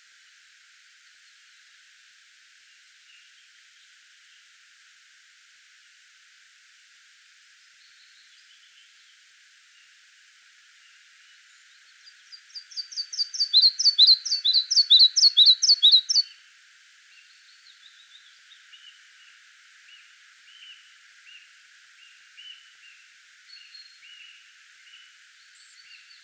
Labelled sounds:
Red-breasted Flycatcher (Ficedula parva)